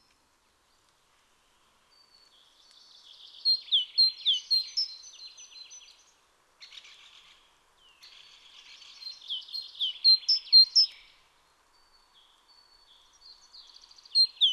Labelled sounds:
Great Tit (Parus major)
- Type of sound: song